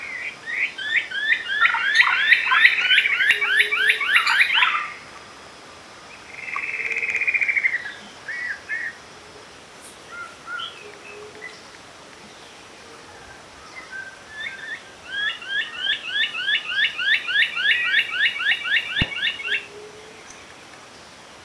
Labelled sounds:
Planalto Woodcreeper (Dendrocolaptes platyrostris)
- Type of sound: song
- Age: adult
- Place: Goiânia, Goiás, Fazenda Lageado, Brazil
- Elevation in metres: 900
- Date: 2021-07-07 6:37